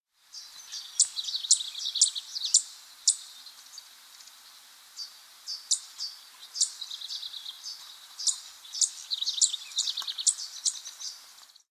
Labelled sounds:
Sparkling Violetear (Colibri coruscans)
- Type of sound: song
- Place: San Marcos area, Cajamarca, Peru
- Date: 2008-01-10 07:00
- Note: ID certainty 90%. (Archiv. tape 528 side A track 74 seq. A)